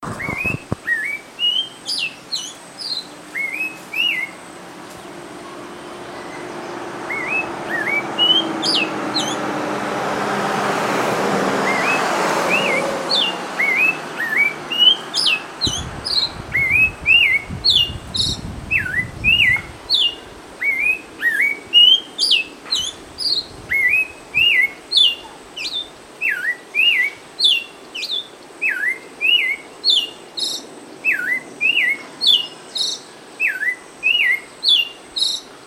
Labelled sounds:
Sao Tome Thrush (Turdus olivaceofuscus)
- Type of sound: song
- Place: Caué, São Tomé, Sao Tome
- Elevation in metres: 100
- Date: 2016-08-07 12:19